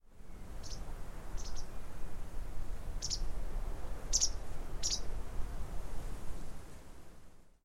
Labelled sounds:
White Wagtail (Motacilla alba)
- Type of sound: flight call
- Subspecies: yarrellii
- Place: Inishbofin, Galway, County Galway, Ireland
- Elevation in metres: 10
- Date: 2016-10-29 13:30
- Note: Flight call (the standard flight call) from a Pied Wagtail that flew by while I was waiting for a Chiffchaff to call